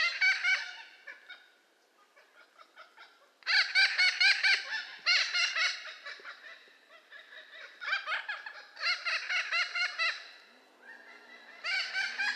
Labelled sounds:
Thick-billed Parrot (Rhynchopsitta pachyrhyncha)
- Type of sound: call